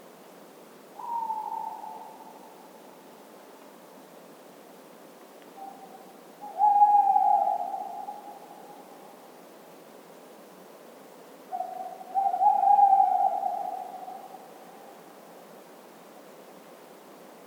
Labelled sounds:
Tawny Owl (Strix aluco)
- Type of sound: song